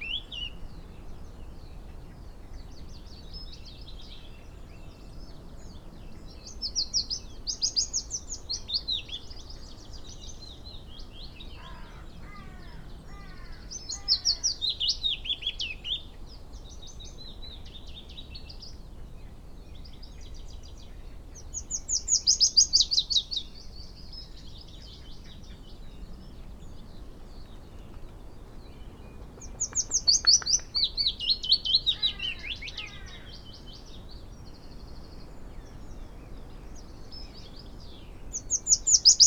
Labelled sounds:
Willow Warbler (Phylloscopus trochilus)
- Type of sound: song